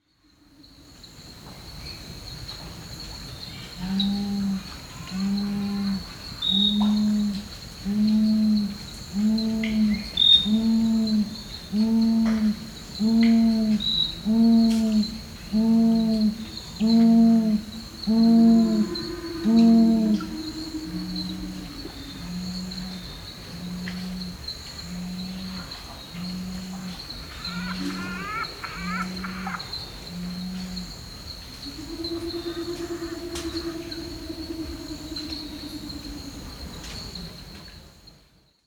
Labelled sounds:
Papuan Frogmouth (Podargus papuensis)
- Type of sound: call, song
- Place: Coen River, Oyala Thumotang National Park, Queensland, Australia
- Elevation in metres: 80
- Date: 2018-08-31 04:30